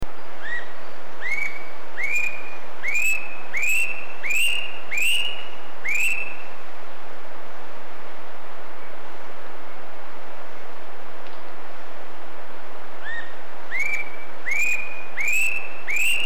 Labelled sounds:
Grey-hooded Attila (Attila rufus)
- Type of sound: song
- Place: Reserva Ecológica de Guapiaçu, RJ, Brazil
- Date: 2006-07-11 7:01